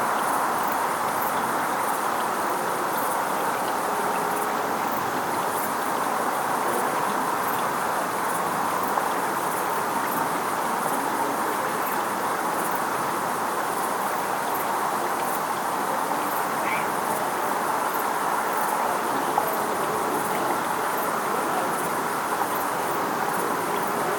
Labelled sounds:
Grey Heron (Ardea cinerea)